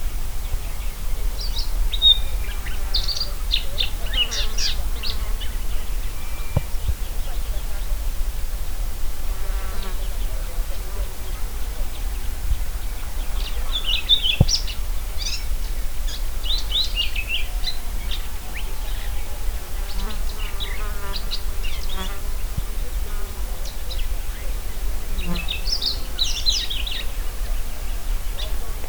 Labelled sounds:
Salvadori's Eremomela (Eremomela salvadorii)